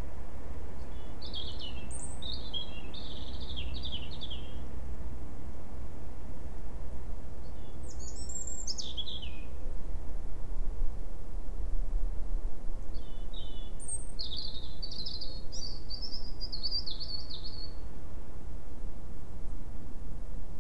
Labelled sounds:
European Robin (Erithacus rubecula)
- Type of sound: song